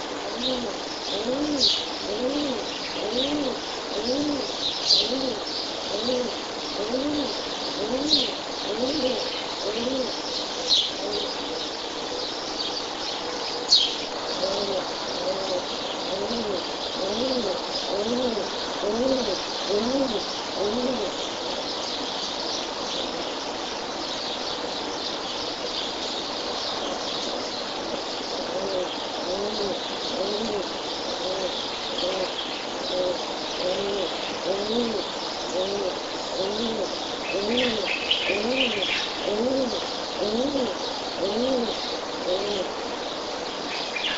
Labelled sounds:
Rock Dove (Columba livia)
- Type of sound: call